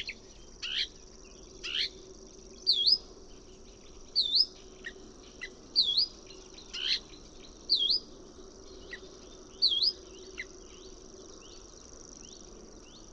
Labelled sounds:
Marsh Warbler (Acrocephalus palustris)